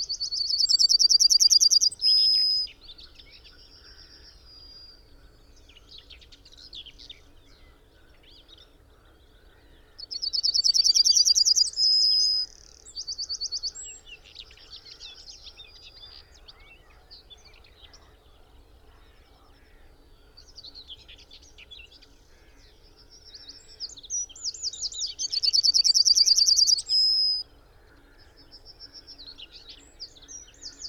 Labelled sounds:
Yellowhammer (Emberiza citrinella)
- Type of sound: song